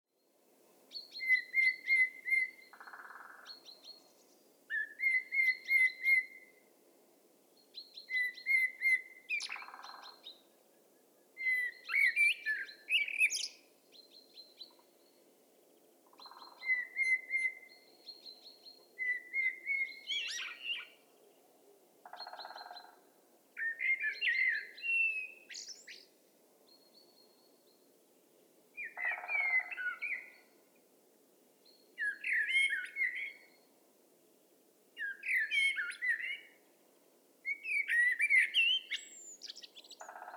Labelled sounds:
Common Blackbird (Turdus merula)
- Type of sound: song
- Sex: male
- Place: Hosbjor, Ringsaker, County of Hedmark, Norway
- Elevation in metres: 420
- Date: 2013-04-09 08:00
- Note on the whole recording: An old friend has arrived at Høsbjør - a tribute to Alicia, same bird as XC129259,XC129088